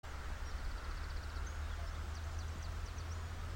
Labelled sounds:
Eurasian Wren (Troglodytes troglodytes)
- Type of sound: song
- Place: Benevento, Provincia di Benevento, Campania, Italy
- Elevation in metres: 110
- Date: 2015-04-17 07:00